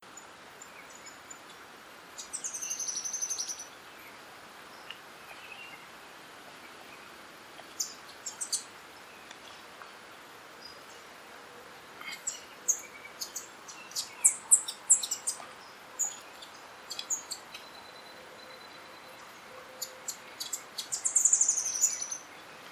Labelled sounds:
Guira Tanager (Hemithraupis guira)
- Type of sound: song
- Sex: female, male
- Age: adult
- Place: Parque Estadual Altamiro de Moura Pacheco, Goianápolis, Goiás, Brazil
- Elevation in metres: 800
- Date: 2022-08-19 8:11